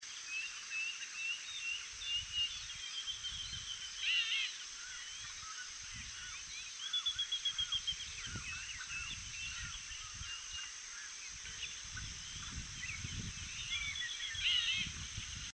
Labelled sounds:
Grey-breasted Crake (Laterallus exilis)
- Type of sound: song
- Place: Reserva de Biosfera Laguna Oca, Formosa, Argentina
- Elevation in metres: 60
- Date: 2010-10-15 09:30
- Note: Several individuals singing in a marsh